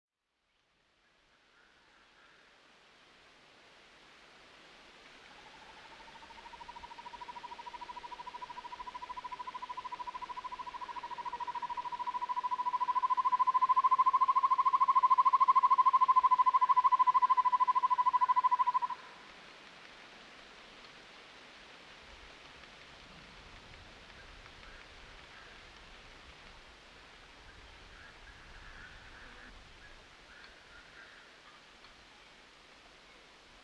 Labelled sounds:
Asian Barred Owlet (Glaucidium cuculoides)
- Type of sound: song
- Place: Tmat Boey, Preah Vihear Province, Cambodia
- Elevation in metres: 100